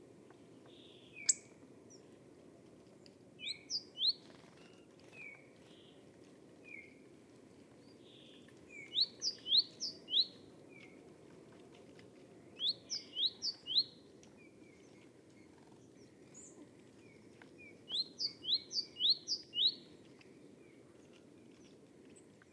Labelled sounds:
Hawfinch (Coccothraustes coccothraustes)
- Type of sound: song